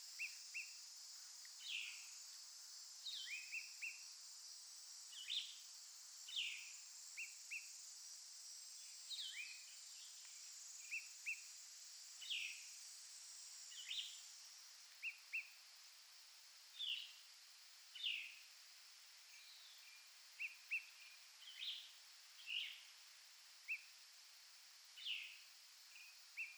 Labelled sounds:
Greater Pewee (Contopus pertinax)
- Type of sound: call